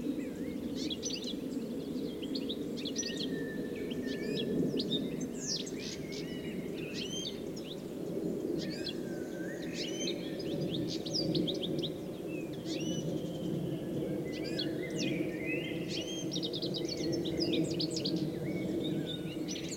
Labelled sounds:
European Goldfinch (Carduelis carduelis)
- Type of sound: song